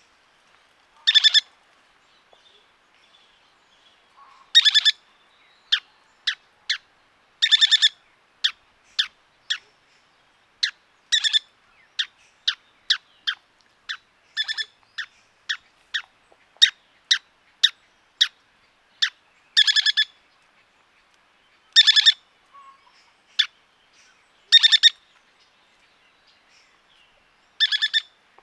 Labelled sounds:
Blackish-headed Spinetail (Synallaxis tithys)
- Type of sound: call